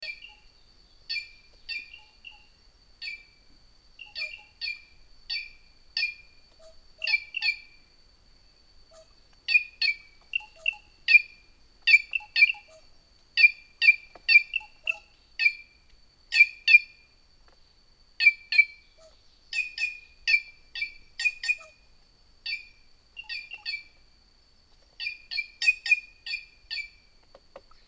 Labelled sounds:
White-naped Jay (Cyanocorax cyanopogon)
- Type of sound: call, song
- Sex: female, male
- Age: adult, juvenile
- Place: Lencois, Remanso Road, Bahia, Brazil
- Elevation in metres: 480
- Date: 2020-08-30 06:30